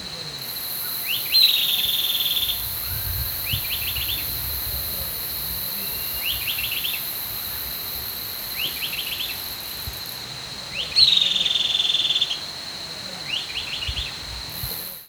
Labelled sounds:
Streak-headed Woodcreeper (Lepidocolaptes souleyetii)
- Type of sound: song